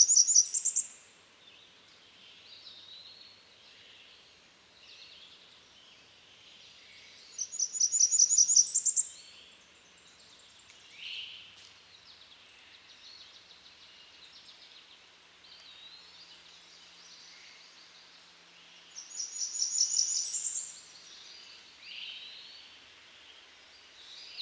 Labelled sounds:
Blackburnian Warbler (Setophaga fusca)
- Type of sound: song